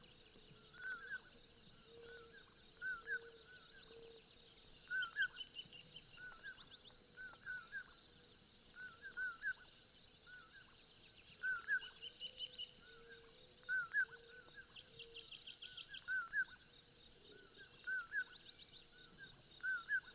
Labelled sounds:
Common Poorwill (Phalaenoptilus nuttallii)